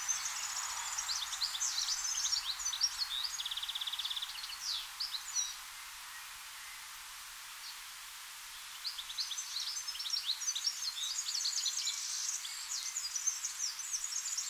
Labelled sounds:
European Serin (Serinus serinus)
- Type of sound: song